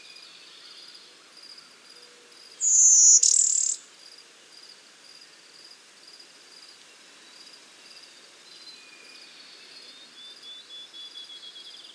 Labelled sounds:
Blue-winged Warbler (Vermivora cyanoptera)
- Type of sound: song